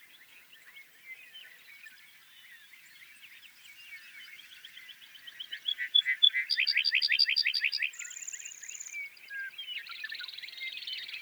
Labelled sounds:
Lark Bunting (Calamospiza melanocorys)